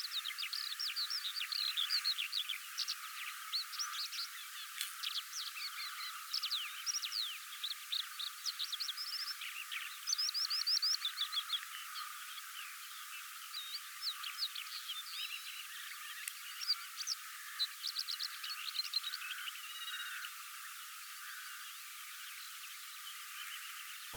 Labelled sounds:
White-winged Lark (Alauda leucoptera)
- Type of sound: song